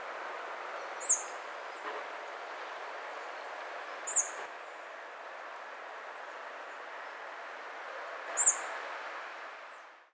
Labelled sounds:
Hawfinch (Coccothraustes coccothraustes)
- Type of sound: call
- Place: Muri bei Bern, Bern, Switzerland
- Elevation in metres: 500
- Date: 2021-01-22 14:30
- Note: same ind as XC616582